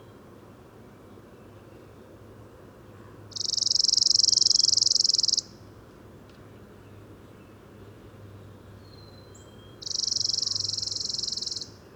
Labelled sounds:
Chipping Sparrow (Spizella passerina)
- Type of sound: song